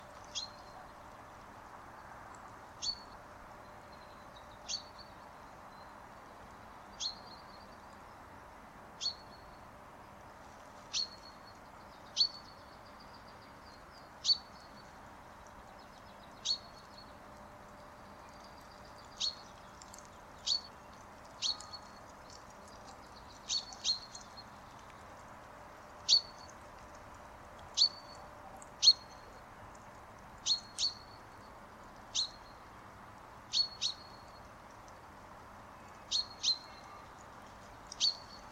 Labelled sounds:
Common Chaffinch (Fringilla coelebs)
- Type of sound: call
- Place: Rua Monte de Castro, São vicente, Braga, Portugal
- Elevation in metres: 190
- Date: 2024-01-05 12:02
- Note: Raining